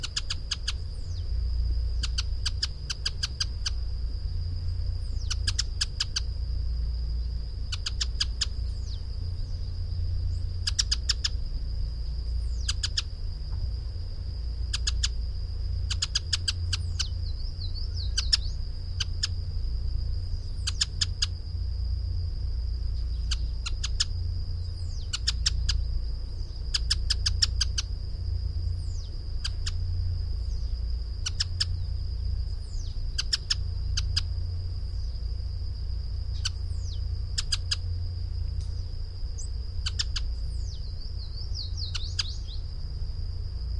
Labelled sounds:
Stripe-headed Sparrow (Peucaea ruficauda)
- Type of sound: call
- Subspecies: ruficauda
- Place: CAmino a los limones Tlayecac Morelos, Mexico
- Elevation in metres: 1400
- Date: 2016-08-08 17:00